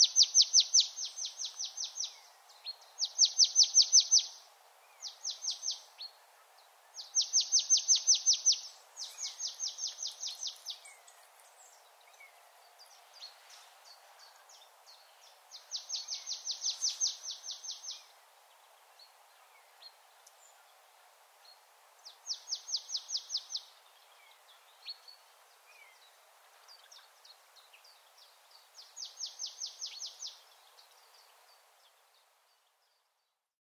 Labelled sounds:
Marsh Tit (Poecile palustris)